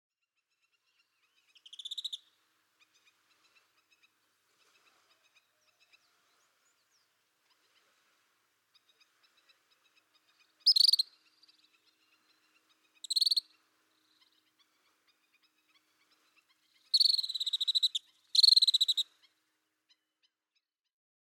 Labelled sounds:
Tropical Kingbird (Tyrannus melancholicus)
- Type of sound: song
- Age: adult
- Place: Pesqueria Puerto Paloma, San Pedro Tapanatepec, Oaxaca, Mexico
- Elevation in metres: 0
- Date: 2013-08-09 14:30
- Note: The last two songs in flying